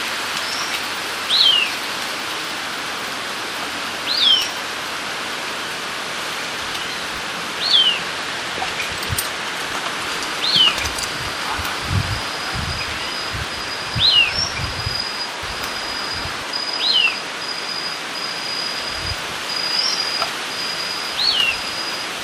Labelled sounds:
Long-tailed Tyrant (Colonia colonus)
- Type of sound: call
- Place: Nerópolis, Goiás-Fundação Paulo de Tarso, Brazil
- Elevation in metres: 850
- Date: 2020-05-20 10:00